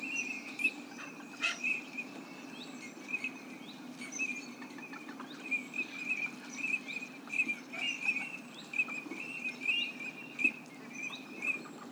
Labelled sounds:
Eurasian Teal (Anas crecca)
- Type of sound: call
- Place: Observatoire 1 - Sainte-Marie-du-Mont, Manche, Normandie, France
- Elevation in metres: 0
- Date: 2024-03-06 09:06